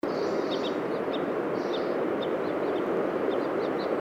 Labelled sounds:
Tibetan Serin (Spinus thibetanus)
- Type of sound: flight call
- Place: Roadside north of Mengbishan pass, Aba, Sichuan, China
- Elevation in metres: 4000
- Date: 2014-06-17 15:00